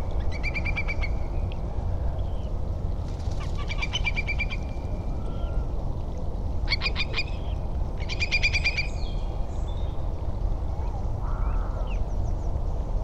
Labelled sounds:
Eurasian Whimbrel (Numenius phaeopus)
- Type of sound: flight call